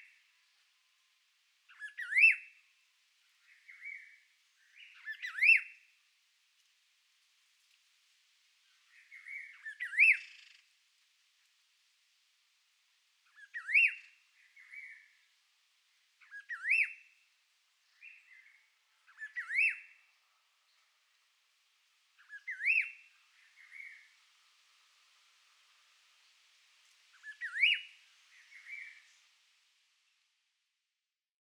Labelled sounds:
Silver-eared Laughingthrush (Trochalopteron melanostigma)
- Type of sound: call